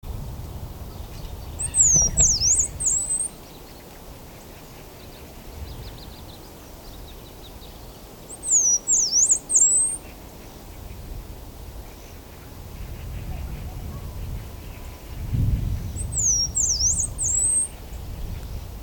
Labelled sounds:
Yellow-browed Warbler (Phylloscopus inornatus)
- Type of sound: song
- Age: adult
- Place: 大宁水库及其东部永定河废弃河道, Beijing, China
- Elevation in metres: 45
- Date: 2022-05-14 07:42